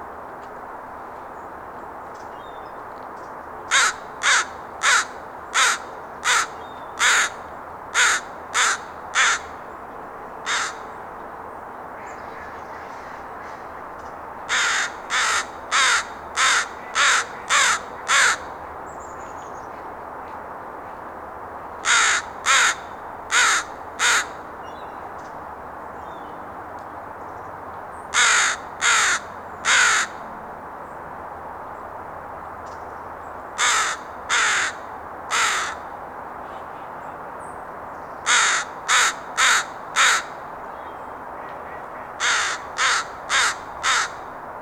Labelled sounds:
American Crow (Corvus brachyrhynchos)
- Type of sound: call